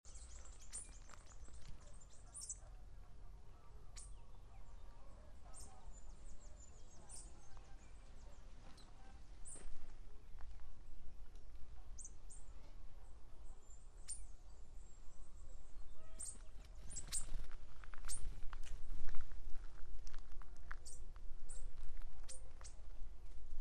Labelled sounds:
Scarlet-bellied Mountain Tanager (Anisognathus igniventris)
- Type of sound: call
- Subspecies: lunulatus
- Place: Chingaza National Park, Colombia
- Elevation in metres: 3400
- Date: 2017-02-12 09:30
- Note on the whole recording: Calls from a couple of birds crossing a road with a small mixed-species flock